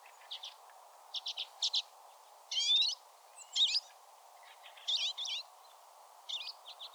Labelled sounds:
Common Redpoll (Acanthis flammea)
- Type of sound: flight call
- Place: Bäcksjön, Umeå, Västerbottens län, Sweden
- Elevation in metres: 70
- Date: 2017-10-22 08:00